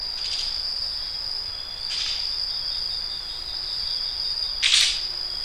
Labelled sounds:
Amazon Kingfisher (Chloroceryle amazona)
- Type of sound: call
- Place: Ubatuba - Pica Pau area, Sao Paulo, Brazil
- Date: 2004-07-23 17:30
- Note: ID certainty 100%. (Archiv. tape 323 side B track 25 seq. B)